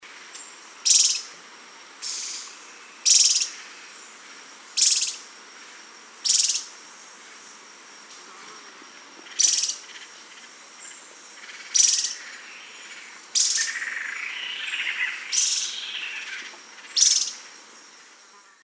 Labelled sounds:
Scaled Antbird (Drymophila squamata)
- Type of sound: st4 fast trill
- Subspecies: squamata
- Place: Estação Ecológica de Murici, Alagoas, Brazil
- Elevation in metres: 550
- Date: 2001-11-12 10:51
- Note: Humid forest. Natural calls by a pair, apparently disturbed by my presence